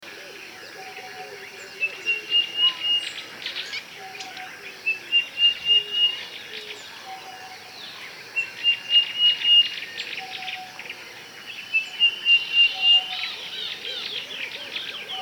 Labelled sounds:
Orange-breasted Bushshrike (Chlorophoneus sulfureopectus)
- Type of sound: song
- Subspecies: similis
- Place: Maasai Education Centre, Narok County, Kenya
- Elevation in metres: 1900
- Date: 2017-03-25 07:50